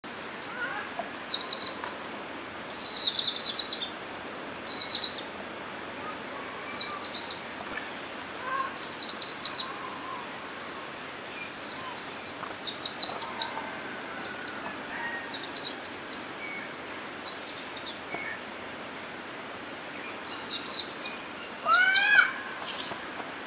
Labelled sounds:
Grey-rumped Swift (Chaetura cinereiventris)
- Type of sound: song
- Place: Florianópolis, Pousada sitio dos tucanos, Santa Catarina, Brazil
- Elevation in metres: 20
- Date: 2018-04-15 10:08